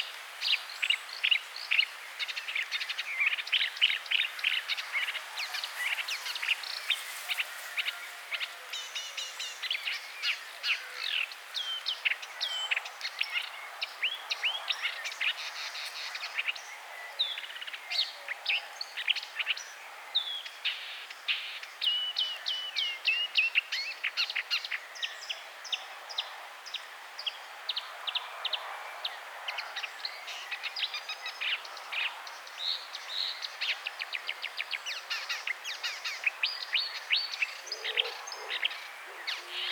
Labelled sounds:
Marsh Warbler (Acrocephalus palustris)
- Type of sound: song